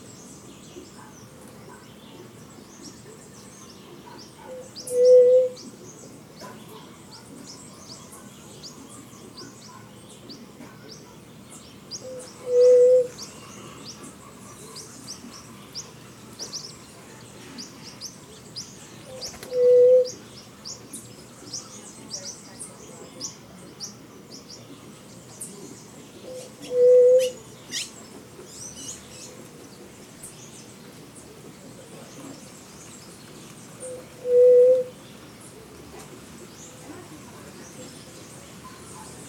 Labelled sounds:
White-tipped Dove (Leptotila verreauxi)
- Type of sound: song